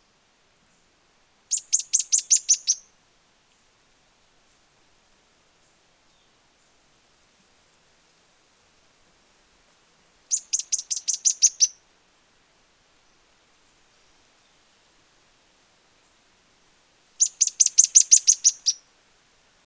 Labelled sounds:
Streaked Xenops (Xenops rutilans)
- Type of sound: song